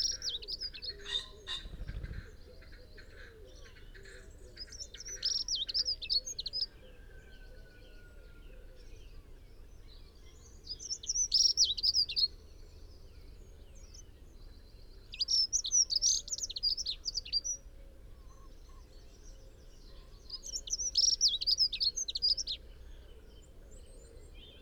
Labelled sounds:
Dunnock (Prunella modularis)
- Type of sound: song